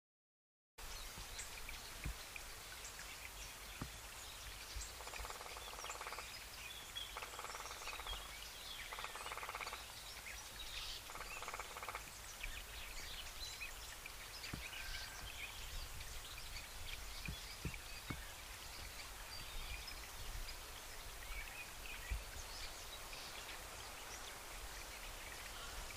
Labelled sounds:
Lesser Spotted Woodpecker (Dryobates minor)